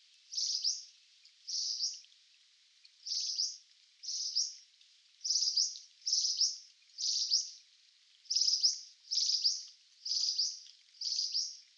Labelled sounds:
Swinhoe's Minivet (Pericrocotus cantonensis)
- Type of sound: call